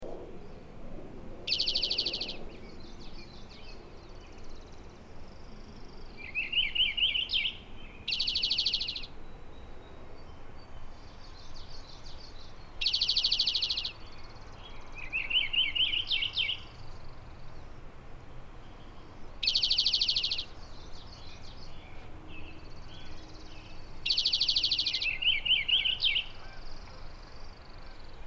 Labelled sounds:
Spotted Towhee (Pipilo maculatus)
- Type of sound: song
- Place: Quick's Bottom, Victoria, Vancouver Island, BC, Canada
- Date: 2013-04-26 10:35
- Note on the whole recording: good recording. 2 different SPTO songs at end. Recorded on a Marantz PMD661 recorder using a Sennheiser ME66 microphone